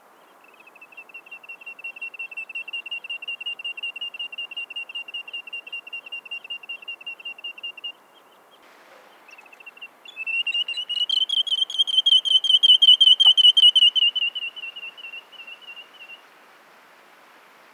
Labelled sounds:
Wandering Tattler (Tringa incana)
- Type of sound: call, song
- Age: adult
- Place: Atigun Pass, North Slope, Alaska, United States
- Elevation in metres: 1500
- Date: 2023-06-08 08:00